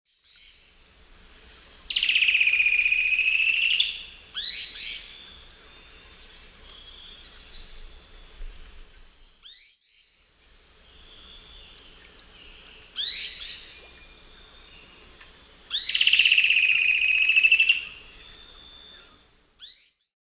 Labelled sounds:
Striped Woodcreeper (Xiphorhynchus obsoletus)
- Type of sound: song
- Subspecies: palliatus
- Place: Orellana: 'Yuturi Lodge', s-bank Río Napo, Ecuador
- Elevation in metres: 220